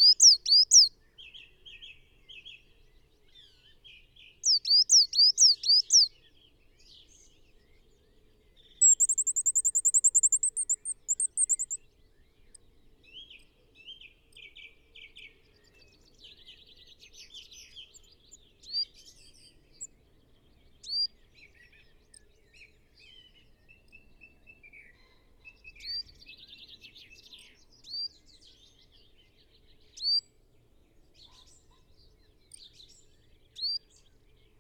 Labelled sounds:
Coal Tit (Periparus ater)
- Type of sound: call